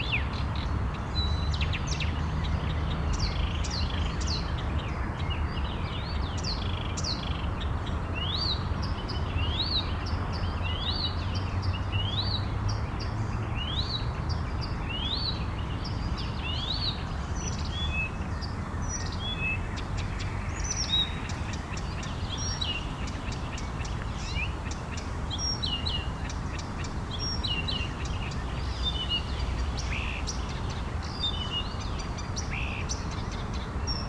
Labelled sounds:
Blyth's Reed Warbler (Acrocephalus dumetorum)
- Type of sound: song